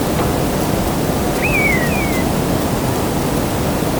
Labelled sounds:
Eurasian Wigeon (Mareca penelope)
- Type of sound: nocturnal flight call
- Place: Massena (near Villeneuve-d'Ascq), Nord, Hauts-de-France, France
- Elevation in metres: 30
- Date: 2022-03-05 05:08
- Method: field recording, in the hand